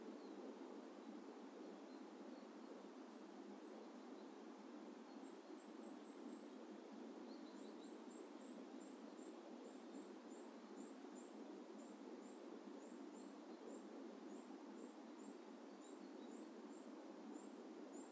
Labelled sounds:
Goldcrest (Regulus regulus)
- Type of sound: call
- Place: Bobingen / Schwettinger -in Bayern, Germany
- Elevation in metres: 516
- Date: 2020-11-02